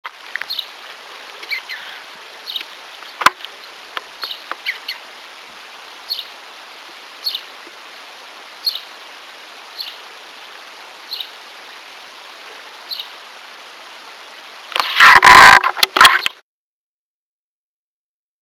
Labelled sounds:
European Green Woodpecker (Picus viridis)
- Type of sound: call
- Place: Lucania, Italy
- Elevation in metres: 300
- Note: It's Picus viridis???